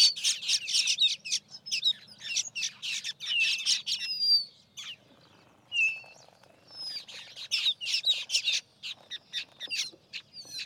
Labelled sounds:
Red-billed Quelea (Quelea quelea)